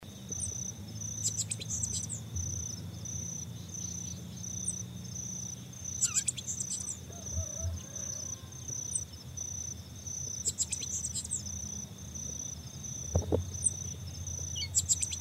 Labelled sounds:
Black-masked Finch (Coryphaspiza melanotis)
- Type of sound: song
- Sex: male
- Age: adult
- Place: Patrocínio, Minas Gerais State, Brazil
- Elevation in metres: 950
- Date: 2022-11-13 07:30